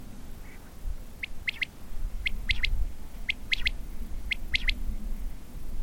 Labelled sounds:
Common Quail (Coturnix coturnix)
- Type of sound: song
- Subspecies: coturnix
- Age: adult
- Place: Diósjenő, Rétság District, Nógrád County, Hungary
- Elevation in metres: 240
- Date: 2015-07-05 01:30
- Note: No modification. This Coturnix coturnix was calling at night in a grassland within open farmland